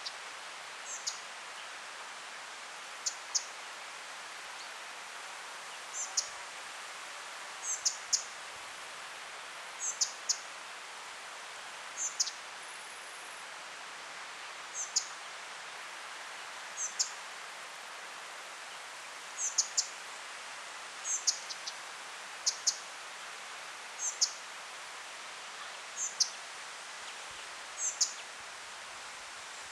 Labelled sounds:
Spotted Flycatcher (Muscicapa striata)
- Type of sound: song